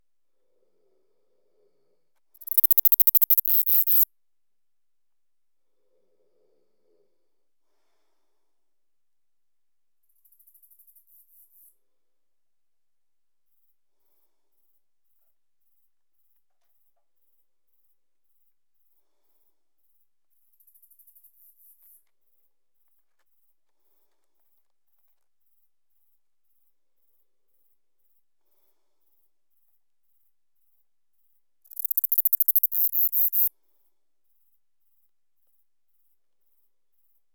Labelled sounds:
Neocallicrania selligera
- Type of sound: calling song
- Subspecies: meridionalis
- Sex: male
- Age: adult
- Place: (Guarda) Sierra da Estrela, Nave de Santo Antonio, 2015-07-06 loc.5, Portugal
- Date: 2015-07-08 03:07
- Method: studio recording